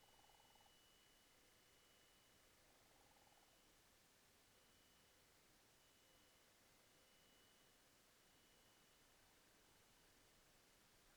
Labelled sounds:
European Nightjar (Caprimulgus europaeus)